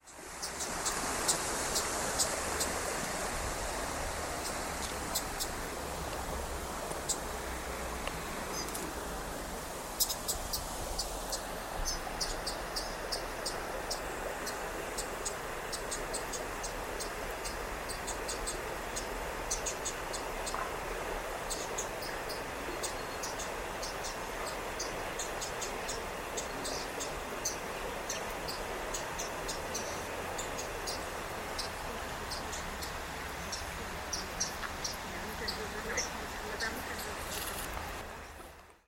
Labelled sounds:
Yellow-crowned Bishop (Euplectes afer)
- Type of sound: call
- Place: Estuário do Âncora, Caminha, Viana do Castelo, Portugal
- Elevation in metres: 0
- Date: 2022-09-03 10:44